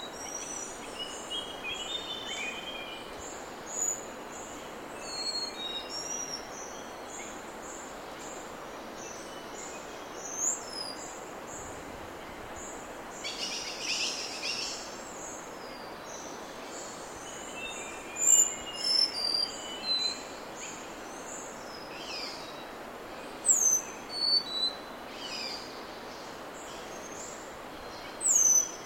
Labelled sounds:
White-throated Jungle Flycatcher (Vauriella albigularis)
- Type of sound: song